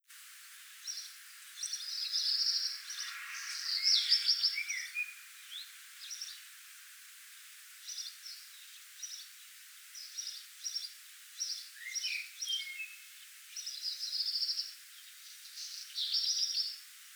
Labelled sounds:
Black Redstart (Phoenicurus ochruros)
- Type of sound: song
- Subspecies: gibraltariensis
- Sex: male
- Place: Obere Stadt, Frankfurt/Oder, Brandenburg, Germany
- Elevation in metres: 50
- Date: 2023-05-01 15:40